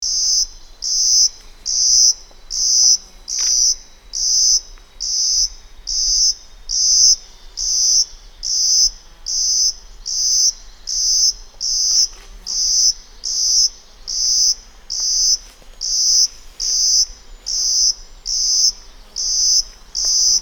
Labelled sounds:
Baikal Bush Warbler (Locustella davidi)
- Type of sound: song
- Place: Parrotbill Hike Tang Jia He Reserve, Sichuan, China
- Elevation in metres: 2100
- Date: 2014-06-01 13:00